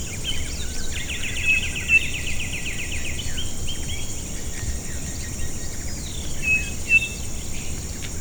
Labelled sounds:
Striped Cuckoo (Tapera naevia)
- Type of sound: song
- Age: adult
- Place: Bituima, Cundinamarca, Colombia
- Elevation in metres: 1300
- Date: 2020-11-16 16:00